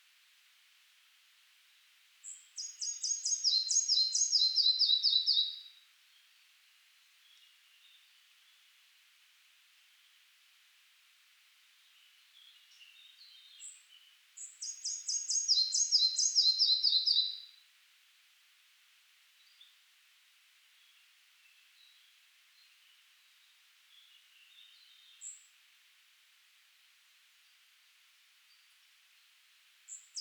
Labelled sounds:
Red-breasted Flycatcher (Ficedula parva)
- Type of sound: song